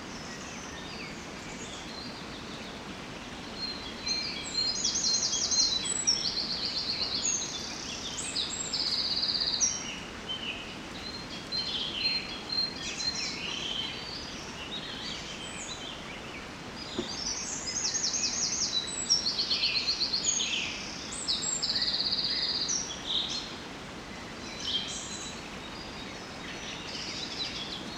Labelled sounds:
Eurasian Wren (Troglodytes troglodytes)
- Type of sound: song